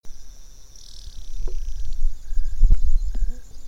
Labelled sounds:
Sickle-winged Nightjar (Eleothreptus anomalus)
- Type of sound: song
- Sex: male
- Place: Reserva Natural Rincón de Santa María. Ituzaingó, Corrientes, Argentina
- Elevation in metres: 90
- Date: 2011-09-29 22:00